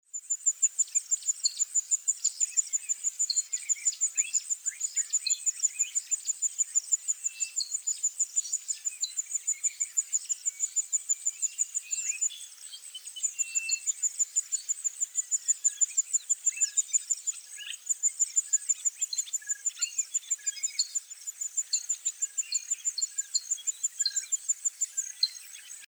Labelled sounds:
Red-shouldered Cuckooshrike (Campephaga phoenicea)
- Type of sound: call
- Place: Ntoroko, Ntoroko, Western Region, Uganda
- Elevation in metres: 650
- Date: 2015-03-06 16:41